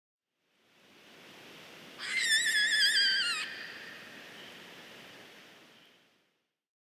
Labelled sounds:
Greater Sooty Owl (Tyto tenebricosa)
- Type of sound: song
- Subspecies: tenebricosa
- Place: Coorongooba campground, Wollemi NP, New South Wales, Australia
- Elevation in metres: 280
- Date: 2013-07-12 19:30